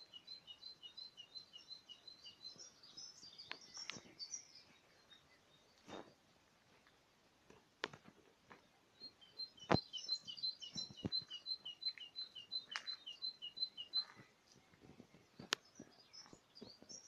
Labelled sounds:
Great Tit (Parus major)
- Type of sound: song
- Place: Saint-Quay-Portrieux, Côtes-d'Armor, Bretagne, France
- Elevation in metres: 40
- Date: 2017-04-30 14:55
- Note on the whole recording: (Aussi) Troglodyte mignon (Troglodytes troglodytes) · Song